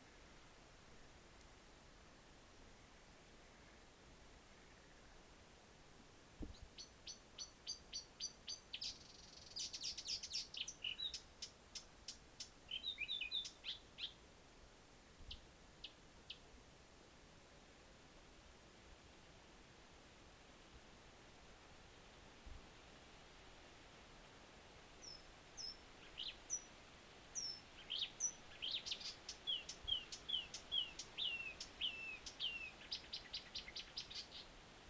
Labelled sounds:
Marsh Warbler (Acrocephalus palustris)
- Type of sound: song